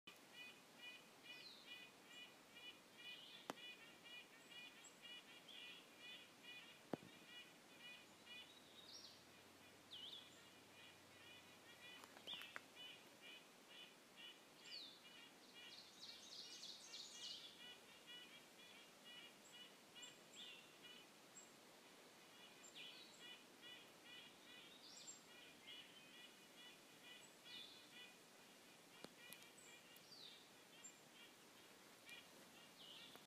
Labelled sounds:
Red-breasted Nuthatch (Sitta canadensis)
- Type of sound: song
- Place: Hanover (near Burgettstown), Washington County, Pennsylvania, United States
- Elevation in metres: 360
- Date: 2015-07-04 10:00